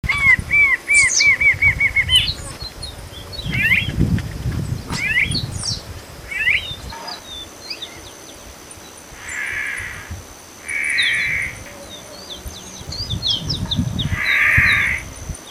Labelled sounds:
Rufous-winged Antshrike (Thamnophilus torquatus)
- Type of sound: song
- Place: Cocalzinho de Goiás, Cocalzinho de Goiás, Goiás, Brazil
- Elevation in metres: 1100
- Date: 2018-03-30 07:07